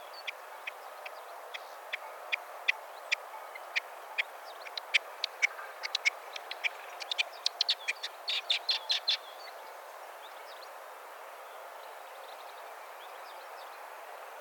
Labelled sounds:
Rock Partridge (Alectoris graeca)
- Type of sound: song
- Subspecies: saxatilis
- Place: Niedergesteln, Raron, Valais, Switzerland
- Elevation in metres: 800
- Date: 2021-04-27 07:30